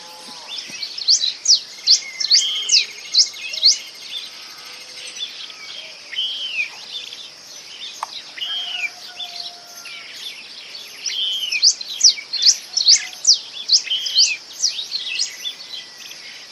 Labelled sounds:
Black-and-rufous Warbling Finch (Poospiza nigrorufa)
- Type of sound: song
- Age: adult
- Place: Parque Estadual do Esphinillo Barra do Quaraí, Brazil
- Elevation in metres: 70
- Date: 2021-11-03 6:45